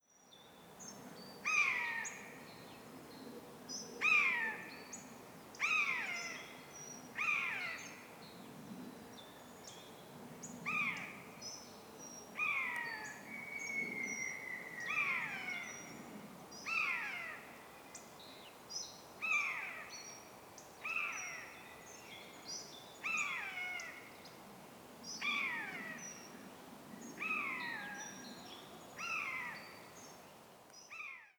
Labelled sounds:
Eurasian Jay (Garrulus glandarius)
- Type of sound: call, imitation
- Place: ROD Browarnik (near Tychy), Tychy, śląskie, Poland
- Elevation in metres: 260
- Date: 2021-02-28 10:55